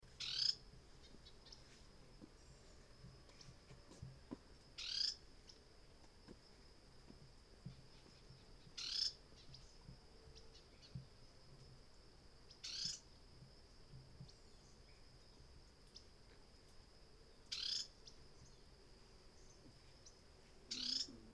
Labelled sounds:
Happy Wren (Pheugopedius felix)
- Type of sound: call
- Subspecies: grandis
- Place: Rancho Tierra Colorada, Mexico
- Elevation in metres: 800
- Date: 2021-11-11 10:30